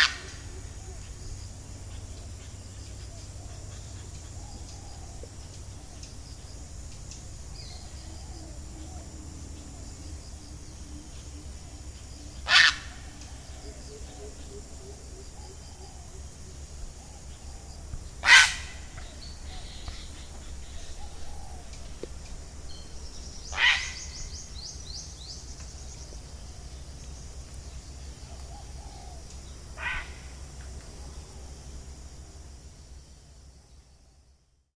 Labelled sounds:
Grey Heron (Ardea cinerea)